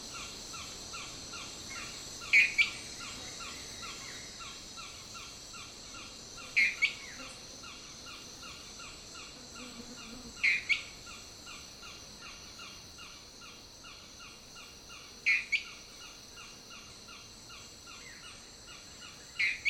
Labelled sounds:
Dwarf Tyrant-Manakin (Tyranneutes stolzmanni)